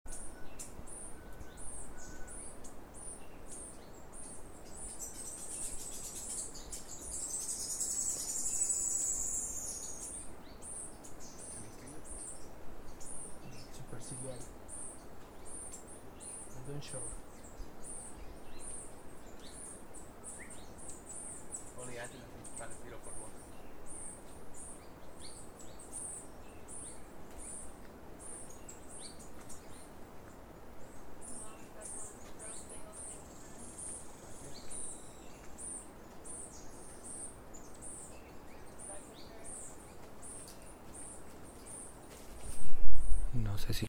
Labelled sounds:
Ochre-breasted Brushfinch (Atlapetes semirufus)
- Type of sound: song
- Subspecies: semirufus
- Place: Cundinamarca, Guayabetal, Camino San Juanito Monterredondo, Colombia
- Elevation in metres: 2200
- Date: 2017-01-01 06:30